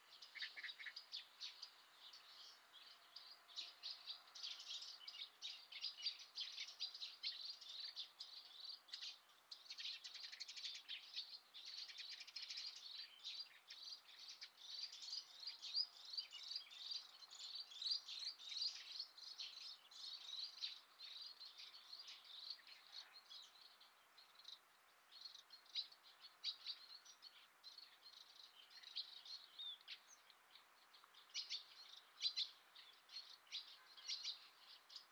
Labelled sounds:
White-rumped Munia (Lonchura striata)
- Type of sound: call